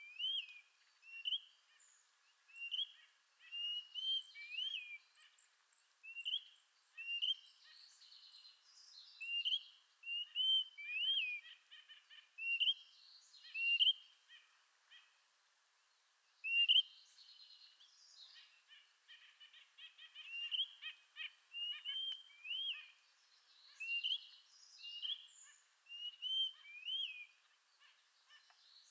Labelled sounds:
Greater Pewee (Contopus pertinax)